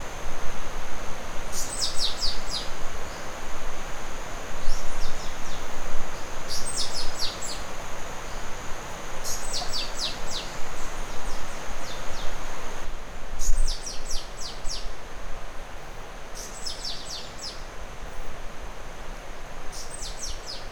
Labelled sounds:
Black-faced Grosbeak (Caryothraustes poliogaster)
- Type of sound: song
- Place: Río Mulaba, Santa Fe, Provincia de Veraguas, Panama
- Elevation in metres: 340
- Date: 2019-02-21 10:34
- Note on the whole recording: The sound of Rio Mulaba is in the background